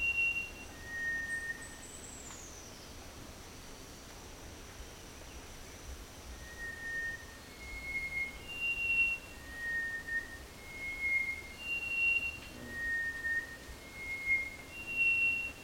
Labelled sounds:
Chestnut-breasted Wren (Cyphorhinus thoracicus)
- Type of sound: song